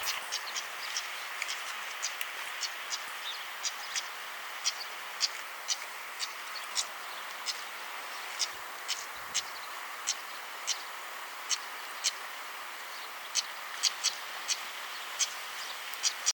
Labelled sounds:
European Stonechat (Saxicola rubicola)
- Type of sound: call
- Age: juvenile
- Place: Litoral de Vila Praia de Âncora, Caminha, Viana do Castelo, Portugal
- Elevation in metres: 10
- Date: 2022-08-03 10:37